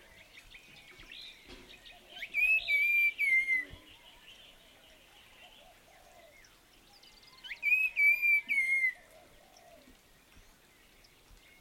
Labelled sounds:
Spectacled Barwing (Actinodura ramsayi)